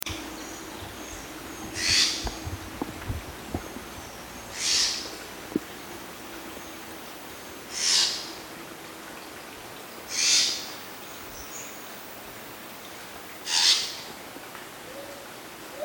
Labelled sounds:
Tablas Drongo (Dicrurus menagei)
- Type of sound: song
- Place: Tablas Island, Romblon Province, Philippines
- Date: 1999-01-08
- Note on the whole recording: Pair of birds above a stream. Often split as Tablas Drongo